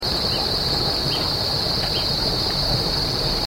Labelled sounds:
Crested Black Tyrant (Knipolegus lophotes)
- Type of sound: flight call
- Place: Viçosa, Minas Gerais, Brazil
- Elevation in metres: 800
- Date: 2011-05-01 10:00